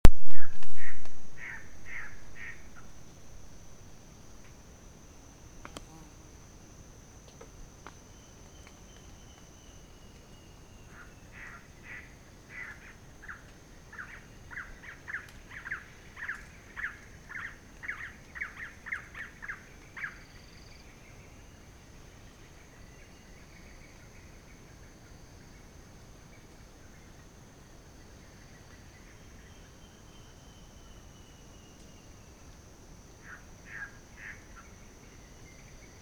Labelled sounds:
Grey Antbird (Cercomacra cinerascens)
- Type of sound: song
- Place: Peru
- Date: 2009-07-28